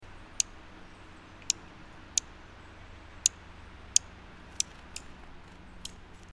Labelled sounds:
Dark-eyed Junco (Junco hyemalis)
- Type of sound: call
- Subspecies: shufeldti
- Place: Cougar Mountain Regional Wildland Park, King Co., Washington, United States
- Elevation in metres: 430
- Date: 2011-04-20 10:00
- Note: natural vocalization; calls from a male bird. 'Oregon' Junco